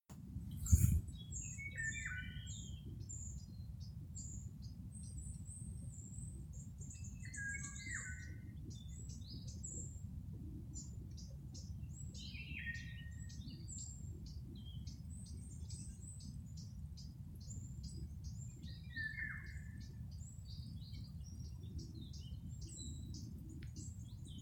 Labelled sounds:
Eurasian Golden Oriole (Oriolus oriolus)
- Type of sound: song
- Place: Drenje Ščitarjevsko, Općina Velika Gorica, Zagrebačka županija, Croatia
- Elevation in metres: 100
- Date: 2020-08-10 08:32